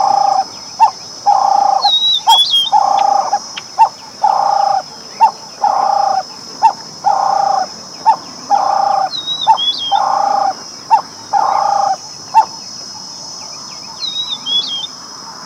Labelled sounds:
Ring-necked Dove (Streptopelia capicola)